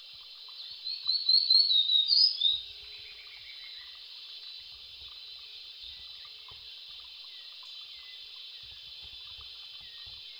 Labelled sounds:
Fan-tailed Warbler (Basileuterus lachrymosus)
- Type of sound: song